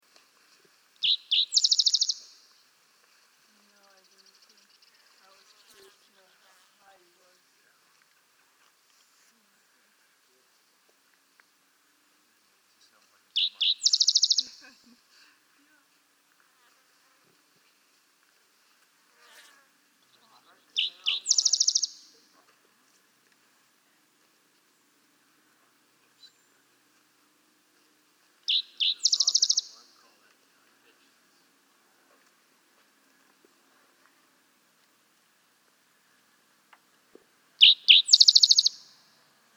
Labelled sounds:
Spotted Towhee (Pipilo maculatus)
- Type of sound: song
- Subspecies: griseipygius
- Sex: male
- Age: adult
- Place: Cascada El Salto, Madera, Chihuahua, Mexico
- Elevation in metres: 2100
- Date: 2021-08-10 09:41
- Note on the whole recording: singing from an exposed perch 12 m up on top of a juniper; griseipygius close to the range of montanus?